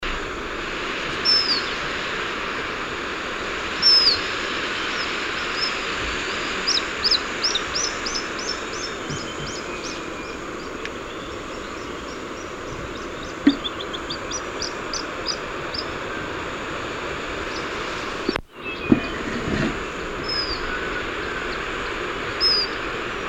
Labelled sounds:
White-rumped Hawk (Parabuteo leucorrhous)
- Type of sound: call, flight call
- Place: Pichincha: Tandayapa ridge 3 km SSW Tandayapa, Ecuador
- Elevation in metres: 2300
- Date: 1998-02-23 11:25